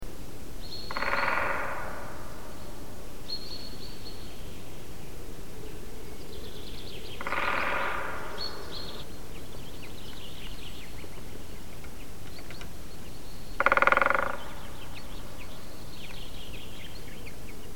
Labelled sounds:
Great Spotted Woodpecker (Dendrocopos major)
- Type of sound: drumming
- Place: Gisslaren, Uppland, Sweden
- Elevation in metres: 10
- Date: 2000-04-08 7:30